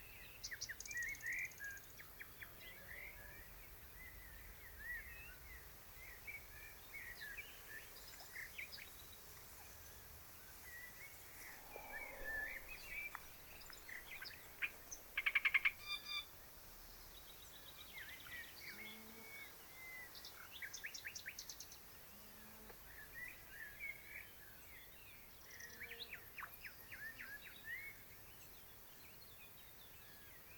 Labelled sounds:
Great Reed Warbler (Acrocephalus arundinaceus)
- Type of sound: song